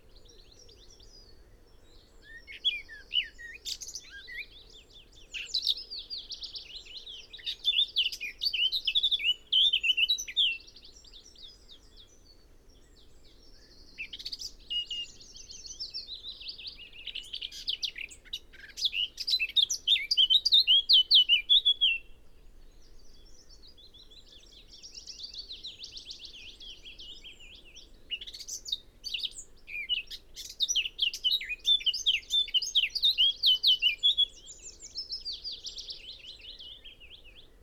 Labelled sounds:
Eurasian Blackcap (Sylvia atricapilla)
- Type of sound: song